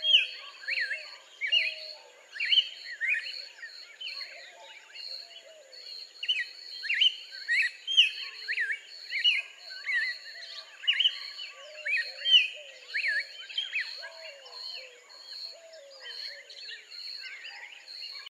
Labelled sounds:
Yellow Grosbeak (Pheucticus chrysopeplus)
- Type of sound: song